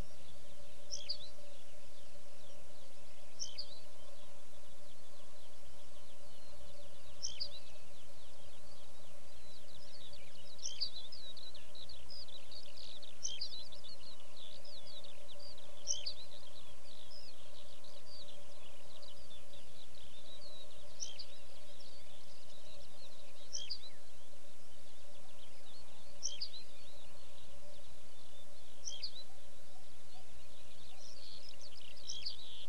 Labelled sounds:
Tawny Pipit (Anthus campestris)